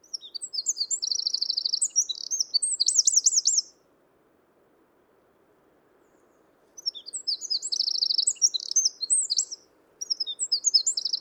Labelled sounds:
Eurasian Wren (Troglodytes troglodytes)
- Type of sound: song